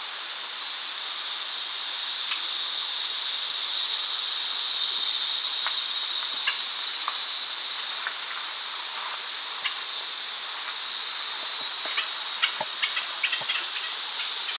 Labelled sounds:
Black-cheeked Ant Tanager (Habia atrimaxillaris)
- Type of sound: call